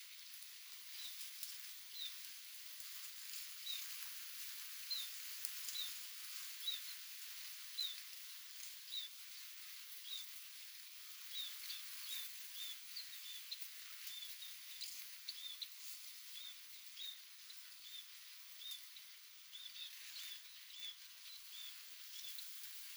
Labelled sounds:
Scaly-breasted Munia (Lonchura punctulata)
- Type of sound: call
- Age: adult
- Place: Monte Redondo (near Carreira), Leiria, Leiria District, Portugal
- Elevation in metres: 0
- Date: 2022-12-17 13:00